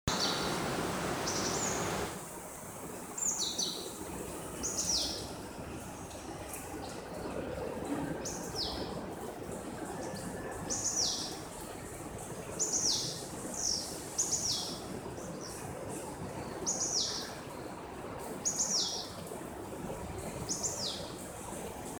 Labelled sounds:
Cinereous Tit (Parus cinereus)
- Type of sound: song
- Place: Belagavi, Belgaum, Karnataka, India
- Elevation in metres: 800
- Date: 2014-08-27 09:00